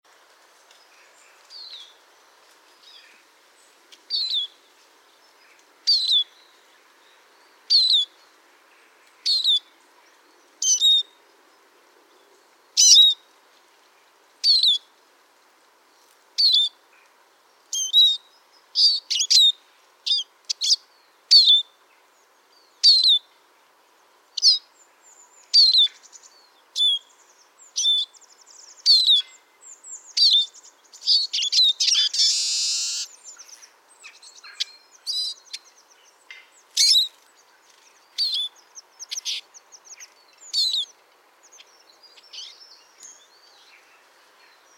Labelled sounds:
Eurasian Siskin (Spinus spinus)
- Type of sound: call, song
- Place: Geel, Antwerpen, Vlaanderen, Belgium
- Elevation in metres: 20
- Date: 2020-11-11 12:45